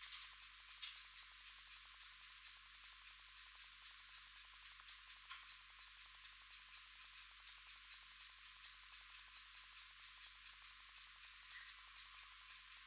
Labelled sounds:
Uromenus maroccanus
- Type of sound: calling song